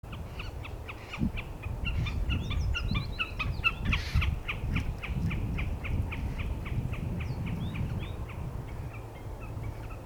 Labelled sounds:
Common Snipe (Gallinago gallinago)
- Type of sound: call, song, call-song
- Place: Noyabrsk, Gorod Noyabr'sk, Yamalo-Nenetskiy, Russian Federation
- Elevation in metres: 90
- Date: 2018-06-04 07:30